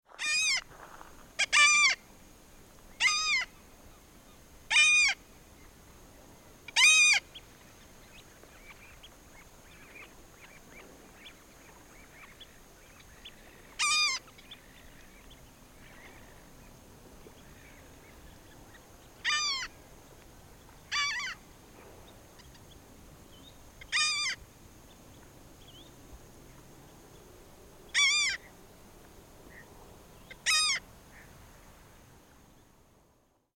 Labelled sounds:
Large-billed Tern (Phaetusa simplex)
- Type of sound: flight call
- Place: Awala-Yalimapo, pointe Isere, French Guiana
- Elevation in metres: 1
- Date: 2008-06-10